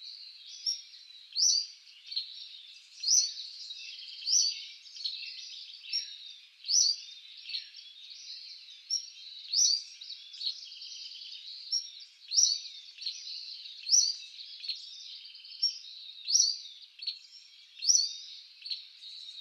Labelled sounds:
Cordilleran Flycatcher (Empidonax occidentalis)
- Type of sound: dawn song